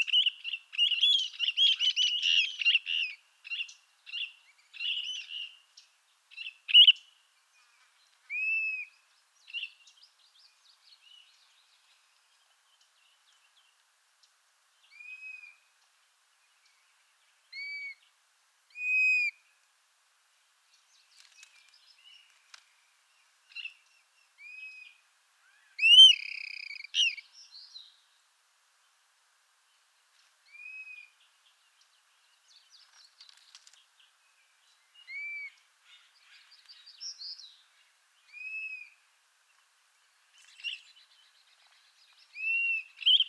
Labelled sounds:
Dusky-capped Flycatcher (Myiarchus tuberculifer)
- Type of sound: call